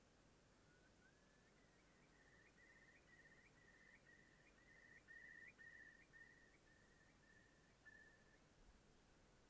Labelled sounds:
Eurasian Curlew (Numenius arquata)
- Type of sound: call, flight call, song
- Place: Kinloch, Isle of Rum, Scotland, United Kingdom
- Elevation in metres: 10
- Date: 2021-03-19 05:07
- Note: Bubbling call/song at dawn